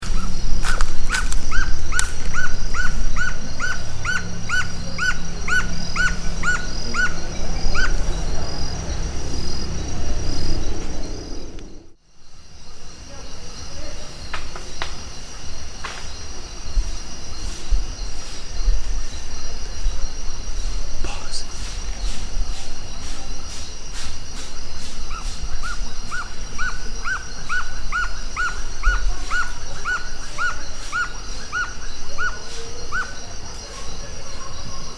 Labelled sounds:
Green-barred Woodpecker (Colaptes melanochloros)
- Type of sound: call
- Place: Reserva Ecológica de Guapi Açu (REGUA), RJ, Brazil
- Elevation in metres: 30
- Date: 2014-08-16 16:45
- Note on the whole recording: Late afternoon repetitive contact calls from bird perched near top of cecropia on edge of volunteer grounds, about 25m from mic. Signal amplified several dB, and a few silence gaps spanning btwn 20 sec and a min